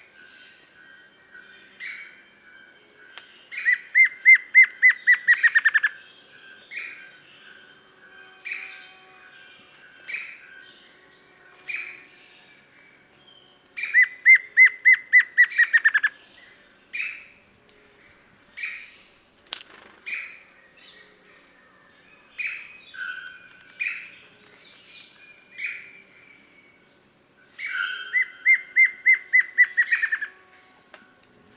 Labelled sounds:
Plain Antvireo (Dysithamnus mentalis)
- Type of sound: song